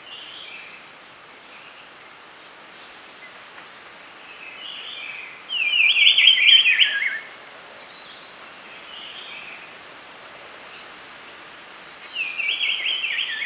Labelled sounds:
Brown-cheeked Fulvetta (Alcippe poioicephala)
- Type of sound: song